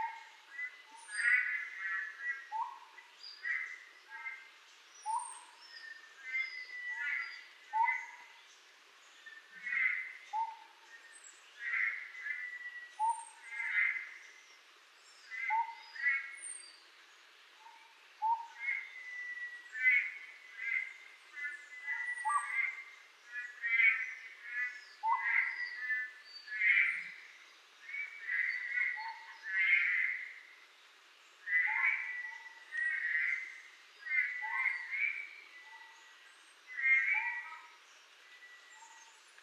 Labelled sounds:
Blue-throated Motmot (Aspatha gularis)
- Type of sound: call